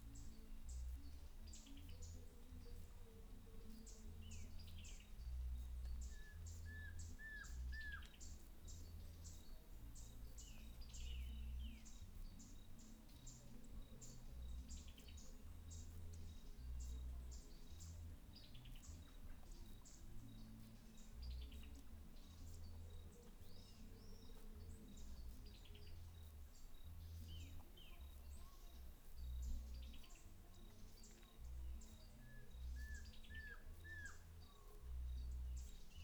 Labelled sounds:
Masked Trogon (Trogon personatus)